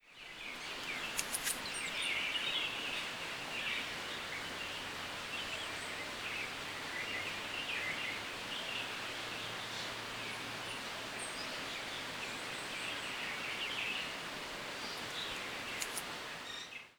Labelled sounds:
Mauritius Fody (Foudia rubra)
- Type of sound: call
- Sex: male
- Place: Alexandra Falls, Black River Gorges National Park, Savanne District, Mauritius
- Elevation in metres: 650
- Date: 2017-10-03 09:05
- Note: At 00:01 and 00:15